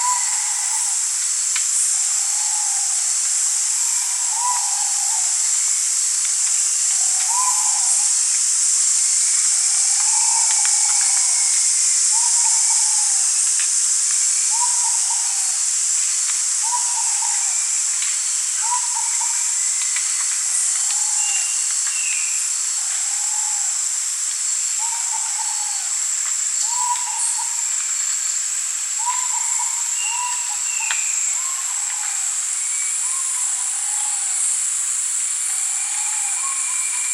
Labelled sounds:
Dusky Pigeon (Patagioenas goodsoni)